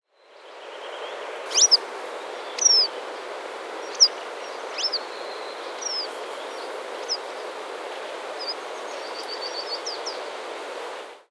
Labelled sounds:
Western Yellow Wagtail (Motacilla flava)
- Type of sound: call
- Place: Kesuvallen, Berg Municipality, Jämtlands län, Sweden
- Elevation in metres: 800
- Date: 2022-06-01 10:00